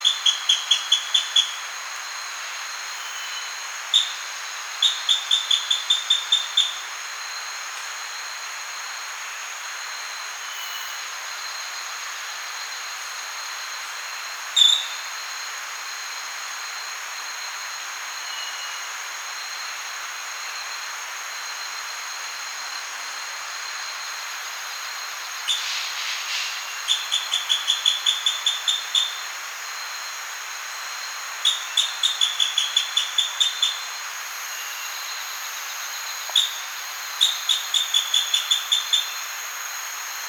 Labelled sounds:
Scale-crested Pygmy Tyrant (Lophotriccus pileatus)
- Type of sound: call
- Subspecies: squamaecrista
- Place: Rio Canandé Reserve, Esmeraldas, Ecuador
- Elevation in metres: 300
- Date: 2012-03-20 7:15
- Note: heard in the forest of Canande Reserve, from canopy